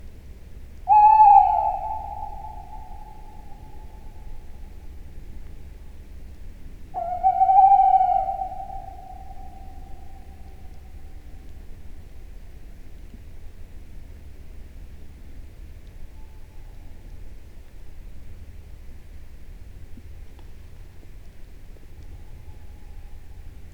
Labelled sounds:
Tawny Owl (Strix aluco)
- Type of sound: song
- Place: Gisslaren, Uppland, Sweden
- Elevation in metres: 30
- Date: 2024-02-26 21:20